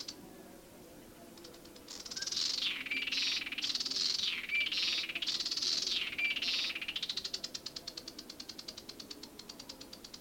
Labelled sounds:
Apolinar's Wren (Cistothorus apolinari)
- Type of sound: duet